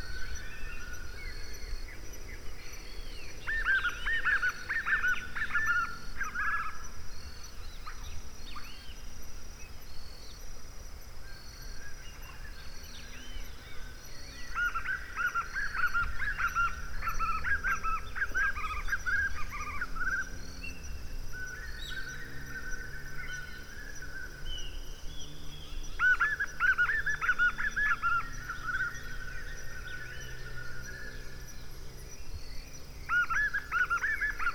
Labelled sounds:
White-eared Puffbird (Nystalus chacuru)
- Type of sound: song